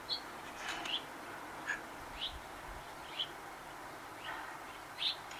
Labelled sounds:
Red-rumped Swallow (Cecropis daurica)
- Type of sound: call
- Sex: female, male
- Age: adult, juvenile
- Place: Kolasin, Kolašin Municipality, Montenegro
- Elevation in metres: 950
- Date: 2021-06-19 09:30
- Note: Fiew Ad. i juv